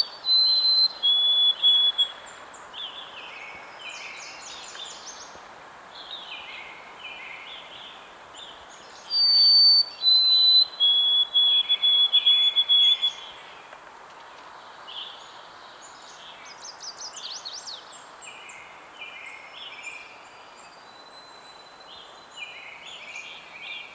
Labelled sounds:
White-throated Sparrow (Zonotrichia albicollis)
- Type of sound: song